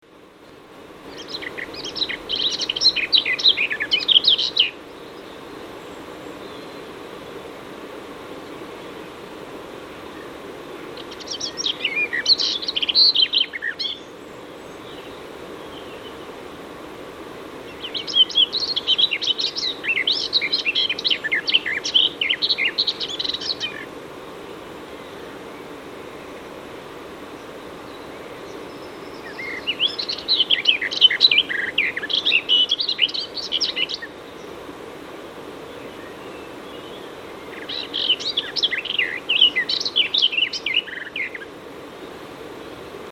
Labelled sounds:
Garden Warbler (Sylvia borin)
- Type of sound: song
- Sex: male
- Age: adult
- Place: Great Britain (near Kinver), Staffordshire, England, United Kingdom
- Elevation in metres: 80
- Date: 2021-05-07 13:00
- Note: None modified or filtered. Two birds seen in hawthorn scrub surrounding sewage plant